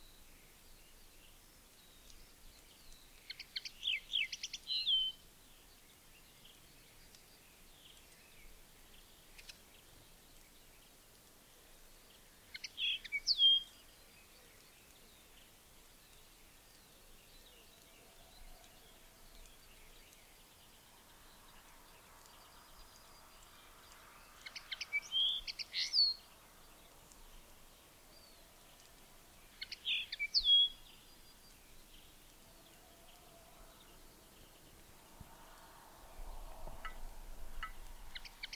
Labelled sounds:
Common Linnet (Linaria cannabina)
- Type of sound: song